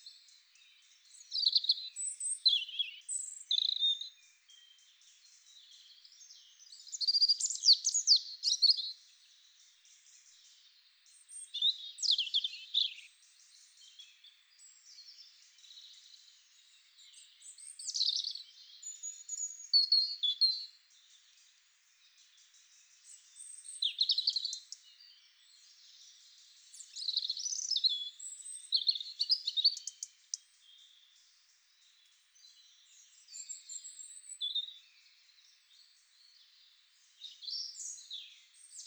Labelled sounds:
European Robin (Erithacus rubecula)